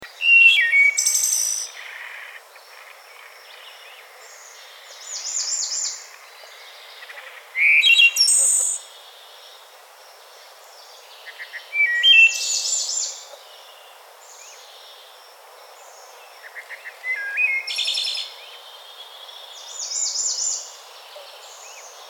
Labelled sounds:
Wood Thrush (Hylocichla mustelina)
- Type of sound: song
- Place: Newton Hills SP, Lincoln Co., South Dakota, United States
- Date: 2007-06-10 10:30